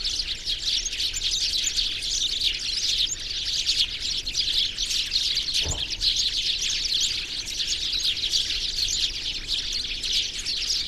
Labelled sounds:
Eurasian Tree Sparrow (Passer montanus)
- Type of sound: call